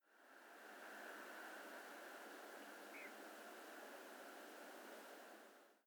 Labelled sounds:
Little Bittern (Ixobrychus minutus)
- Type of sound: flight call, nocturnal flight call
- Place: Tychy Hetmańska (near Tychy), Tychy, śląskie, Poland
- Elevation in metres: 260
- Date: 2020-10-01 21:40
- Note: Nocturnal recording in the city, high pass filter 300 hz 48 dB, ZOOM H1n